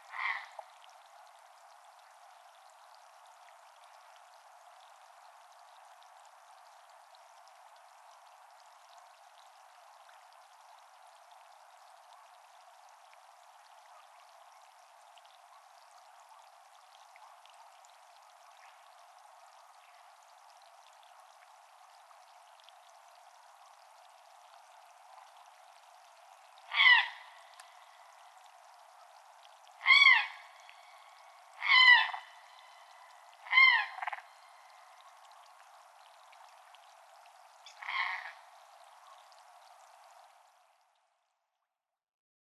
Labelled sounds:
Grey Heron (Ardea cinerea)
- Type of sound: call